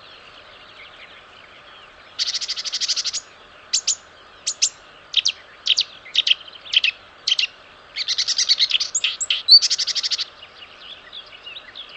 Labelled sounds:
Marsh Warbler (Acrocephalus palustris)
- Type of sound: song